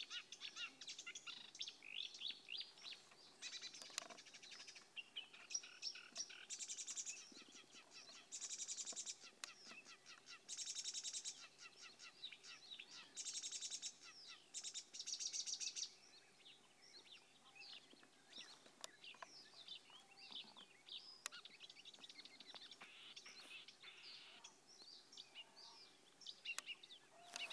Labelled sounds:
Blyth's Reed Warbler (Acrocephalus dumetorum)
- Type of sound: song